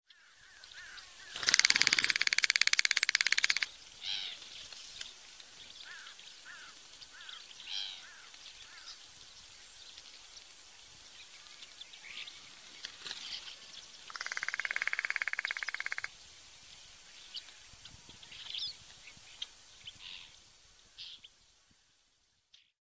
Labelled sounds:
Hooded Crow (Corvus cornix)
- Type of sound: call
- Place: Haversi rand, Riguldi, Noarootsi Parish, Lääne County, Estonia
- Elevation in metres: 0
- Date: 2017-08-28 10:16
- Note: Interaction with bowing display during fouraging on the beach. As far as I could tell it was the bower who rattled. Recorded from webcam Haversi rand, Riguldi, Noarootsi vald, Estonia